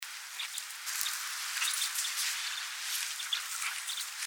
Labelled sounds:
Red Crossbill (Loxia curvirostra)
- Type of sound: flight call, flight call of a pair in breeding area
- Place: Pobierowo, Western Pomerania, Poland
- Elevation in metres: 0
- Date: 2019-12-10 12:30